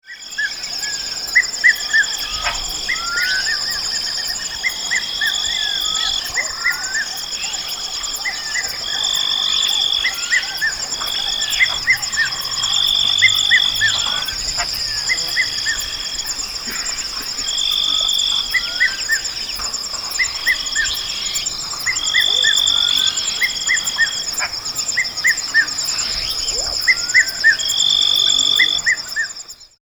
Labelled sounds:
Red-chested Cuckoo (Cuculus solitarius)
- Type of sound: song
- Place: Gayo (village), Ethiopia
- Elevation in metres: 1400
- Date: 2013-04-25 18:00